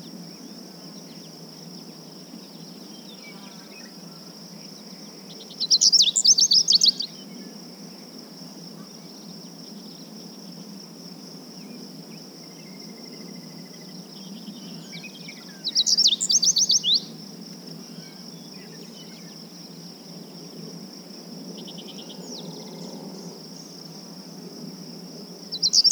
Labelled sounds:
Lazuli Bunting (Passerina amoena)
- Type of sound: song